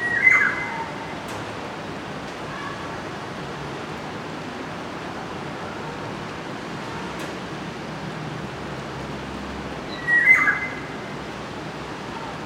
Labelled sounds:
Black-Naped Oriole (Oriolus chinensis)
- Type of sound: song